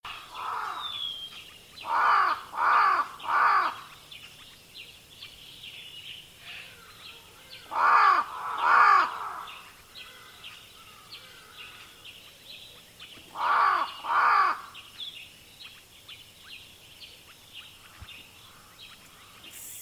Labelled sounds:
Cape Crow (Corvus capensis)
- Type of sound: call
- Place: Grahamstown, Western District, Eastern Cape, South Africa
- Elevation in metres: 600
- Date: 2015-12-08 05:00
- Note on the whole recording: Two Cape Crows heard calling from phone poles in a suburb in the dawn chorus